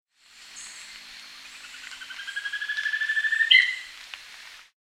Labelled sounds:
Greyish Mourner (Rhytipterna simplex)
- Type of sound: song
- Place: Allpahuayo - Mishana Reserve, Loreto, Peru
- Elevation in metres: 120
- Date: 2010-07-19 07:20